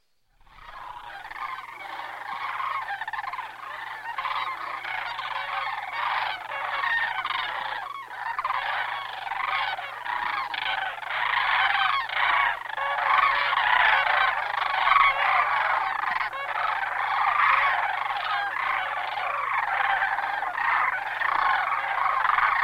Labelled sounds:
Sandhill Crane (Antigone canadensis)
- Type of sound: call, flight call
- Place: Thompson-Nicola M (near Quilchena), Thompson-Nicola, British Columbia, Canada
- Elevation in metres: 800
- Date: 1990-04-19 09:30
- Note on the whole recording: /Users/peterward/Desktop/Two Sennheiser directional microphones with Marantz cassette recorder.pdf About 2000 birds, in migration, taking off from a field near the lake adjacent to Douglas Lake